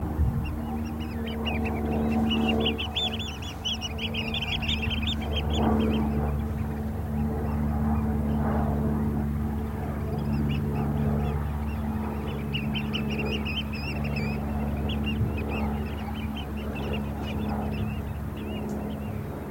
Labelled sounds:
South Island Oystercatcher (Haematopus finschi)
- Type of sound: flight call
- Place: Robert Findlay Wildlife Reserve (near Miranda), New Zealand
- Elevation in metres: 0
- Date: 2020-01-19 12:00